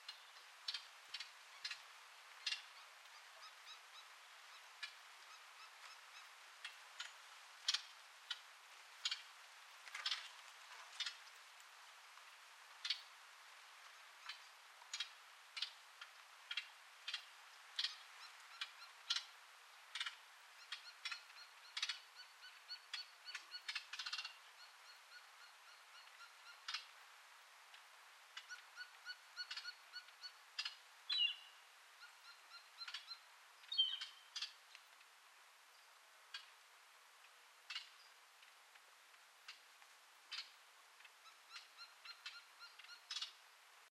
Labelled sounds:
Hooded Oriole (Icterus cucullatus)
- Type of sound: call